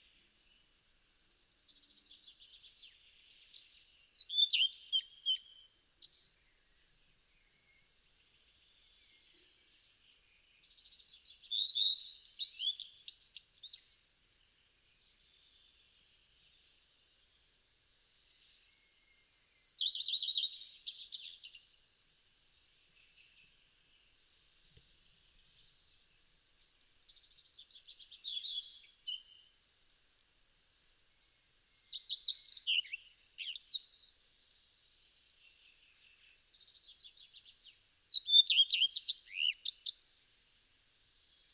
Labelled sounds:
Common Redstart (Phoenicurus phoenicurus)